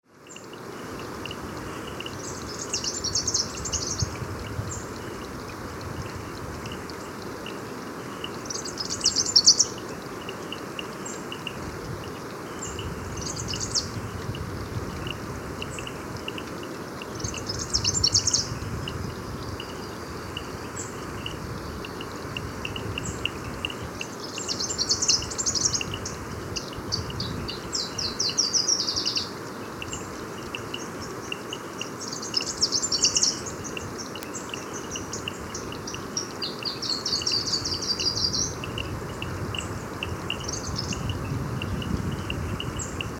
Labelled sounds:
Citrine Warbler (Myiothlypis luteoviridis)
- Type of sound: song
- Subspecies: luteoviridis
- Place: Morona-Santiago: Tambo de Ashilán, upper Río Upano, Ecuador
- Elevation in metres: 3150
- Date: 1993-02-17